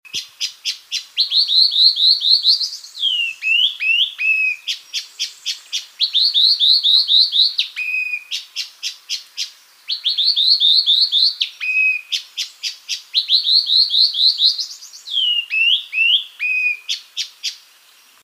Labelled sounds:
Black-breasted Boatbill (Machaerirhynchus nigripectus)
- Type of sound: song
- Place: Baliem Valley, Indonesia
- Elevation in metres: 3400
- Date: 2009-07-28